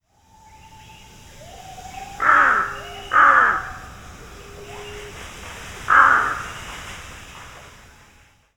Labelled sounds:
Large-billed Crow (Corvus macrorhynchos)
- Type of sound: song
- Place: Khlong Suan, Khlong Saeng Wildlife Sanctuary, Suratthani Province, Thailand
- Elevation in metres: 110
- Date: 2016-04-08 08:25